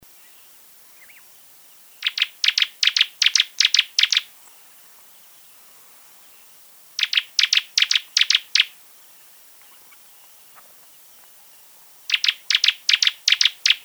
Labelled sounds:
Grey-backed Camaroptera (Camaroptera brevicaudata)
- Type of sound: song
- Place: Negele on road to Liben Plains, Ruspoli Turaco Site, Ethiopia
- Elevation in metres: 1600
- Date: 2011-11-10 06:36
- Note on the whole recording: Hooping to add to the geographic coverage. I dare not assign an ssp to this species